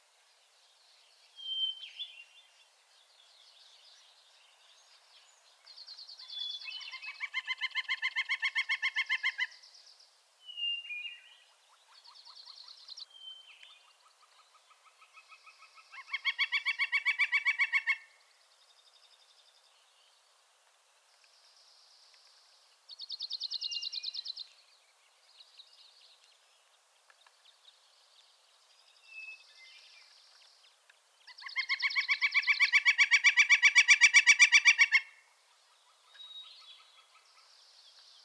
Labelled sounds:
Northern Flicker (Colaptes auratus)